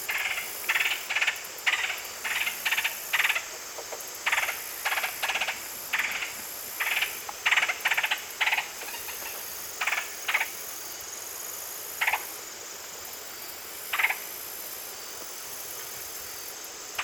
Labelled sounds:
Red-headed Woodpecker (Melanerpes erythrocephalus)
- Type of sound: call